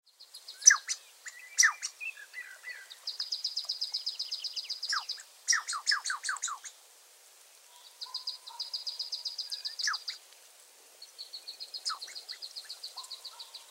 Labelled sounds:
Common Shelduck (Tadorna tadorna)
- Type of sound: call
- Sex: male
- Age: juvenile
- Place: Lümanda vald, Saaremaa, Estonia
- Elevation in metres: 0
- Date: 2017-05-30 19:27
- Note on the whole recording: Male and two chicks. Recorded from webcam Beaver (Kobras), Lümanda vald, Saaremaa, Estonia